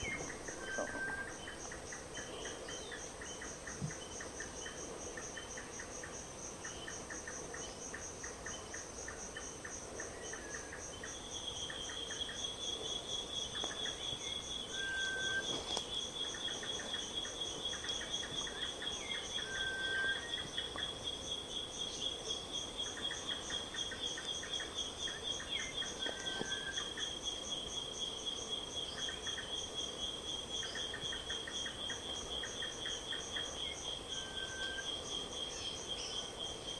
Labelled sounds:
Brown Illadopsis (Illadopsis fulvescens)
- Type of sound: call
- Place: Atewa Range Forest Reserve, Eastern Region, Ghana
- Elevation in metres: 340
- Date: 2018-03-29 07:00